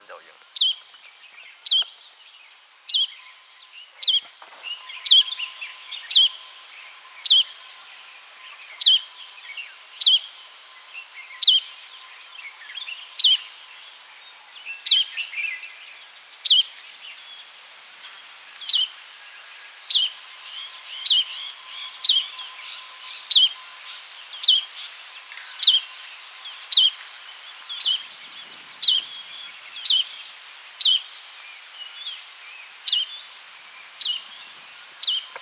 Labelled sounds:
Hill Prinia (Prinia superciliaris)
- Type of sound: song
- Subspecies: erythropleura
- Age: adult
- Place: 那坡城北, Baise, Guangxi, China
- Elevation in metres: 1000
- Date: 2022-08-02 11:23
- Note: Zoom F1+sgh6 recorded A bird first leaping to the top of the branches, then continued calling in the shrubs